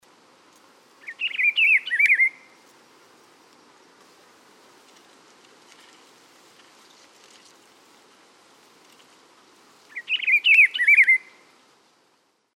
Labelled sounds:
Rufous-browed Peppershrike (Cyclarhis gujanensis)
- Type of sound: song
- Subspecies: cearensis
- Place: Chapada do Araripe. National Forest above Crato, Brazil
- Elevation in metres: 900
- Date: 2001-11-14 09:16
- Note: Araripe National Forest. Dry forest